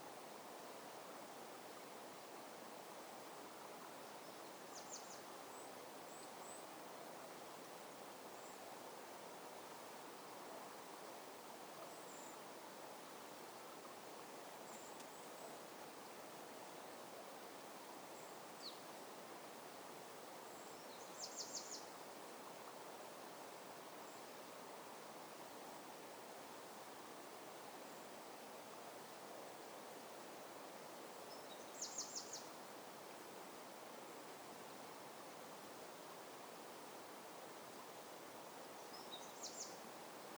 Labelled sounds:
Eurasian Wren (Troglodytes troglodytes)
- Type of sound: song